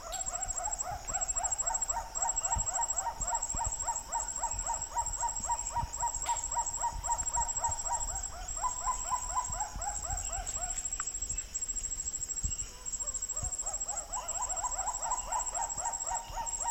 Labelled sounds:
Black-tailed Trogon (Trogon melanurus)
- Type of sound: song